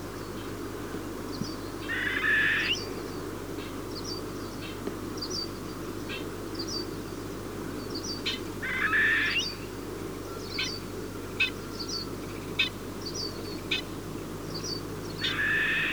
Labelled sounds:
Barbary Partridge (Alectoris barbara)
- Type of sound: song